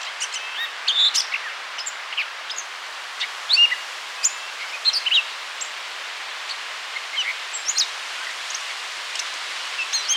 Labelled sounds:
Grey Catbird (Dumetella carolinensis)
- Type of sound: song